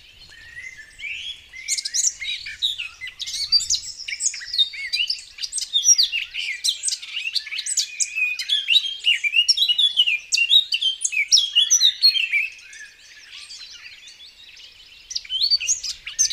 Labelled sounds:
Eurasian Blackcap (Sylvia atricapilla)
- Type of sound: song